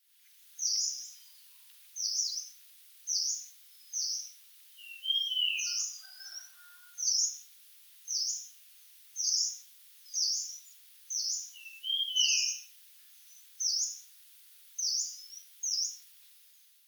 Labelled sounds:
Yellow-browed Warbler (Phylloscopus inornatus)
- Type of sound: call
- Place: Nong Sa Ngai, Phonsavang, Vientiane Province, Laos
- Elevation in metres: 170
- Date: 2021-01-10 07:30